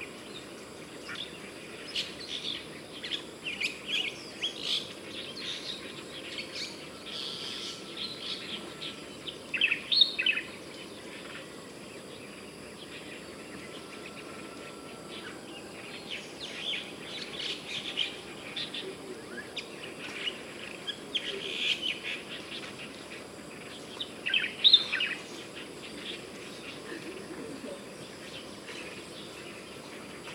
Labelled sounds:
Light-vented Bulbul (Pycnonotus sinensis)
- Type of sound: song